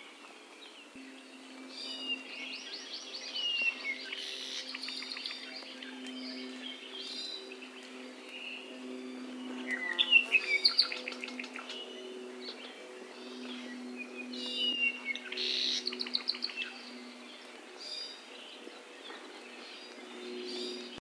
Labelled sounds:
Apapane (Himatione sanguinea)
- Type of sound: song